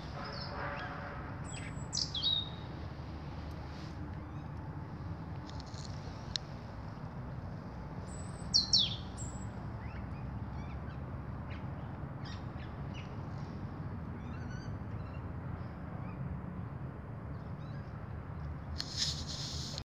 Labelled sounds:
European Robin (Erithacus rubecula)